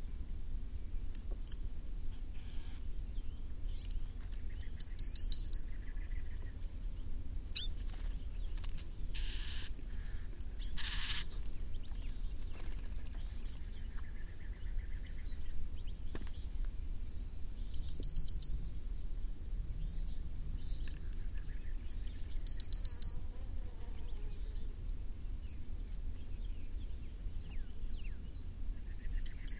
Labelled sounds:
Pyrrhuloxia (Cardinalis sinuatus)
- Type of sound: call